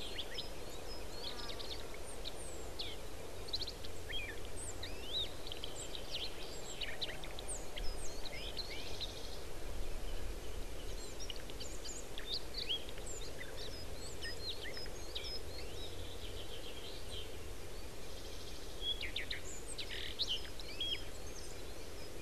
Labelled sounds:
Common Redstart (Phoenicurus phoenicurus)
- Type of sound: song